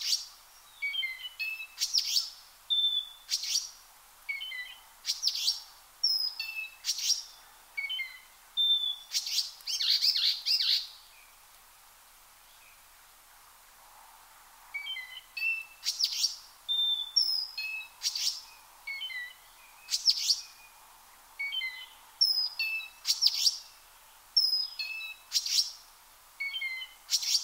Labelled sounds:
Blyth's Reed Warbler (Acrocephalus dumetorum)